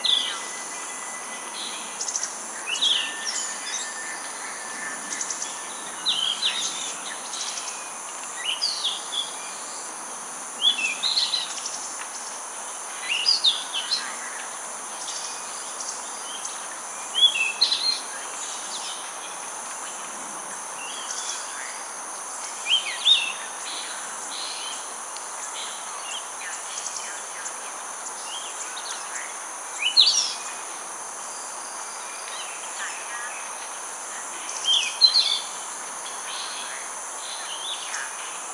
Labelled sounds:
Yellow-rumped Flycatcher (Ficedula zanthopygia)
- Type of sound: song